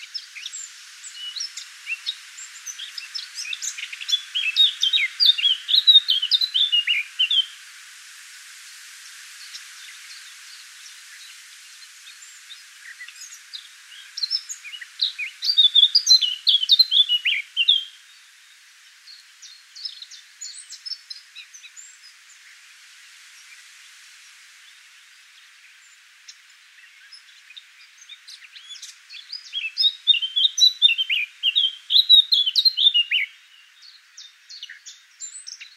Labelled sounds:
Eurasian Blackcap (Sylvia atricapilla)
- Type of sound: song